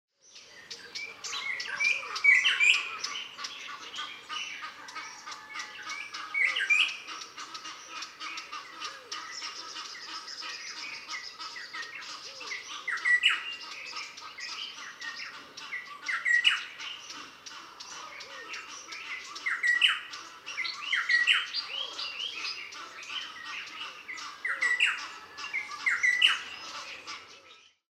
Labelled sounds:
White-browed Robin-Chat (Cossypha heuglini)